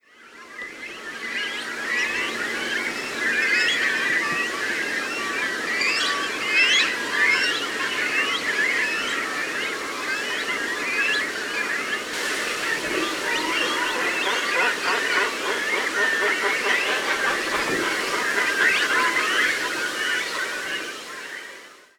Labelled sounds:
Great Cormorant (Phalacrocorax carbo)
- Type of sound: begging call
- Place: Foce dell'Adige, Venezia-Rovigo, Veneto, Italy
- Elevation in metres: 0
- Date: 2014-05-18 14:00